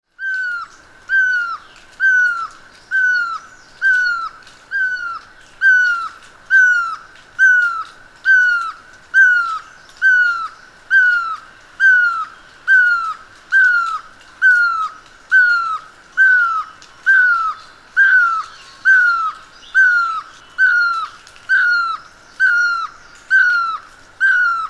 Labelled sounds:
Great Barbet (Psilopogon virens)
- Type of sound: song
- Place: George Everest, Uttarakhand, India
- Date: 2019-04-17 10:23